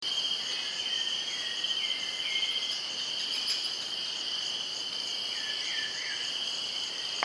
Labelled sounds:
Swallow-winged Puffbird (Chelidoptera tenebrosa)
- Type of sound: call
- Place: Porto Estrela, Mato Grosso, Brazil
- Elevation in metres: 280
- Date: 2016-11-17 16:30